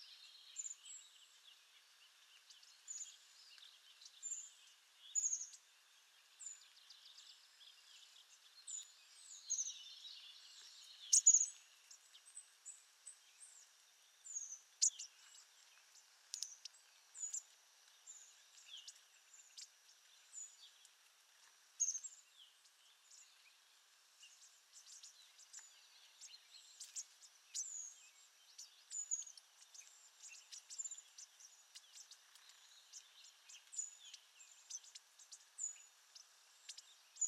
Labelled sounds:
American Bushtit (Psaltriparus minimus)
- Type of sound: call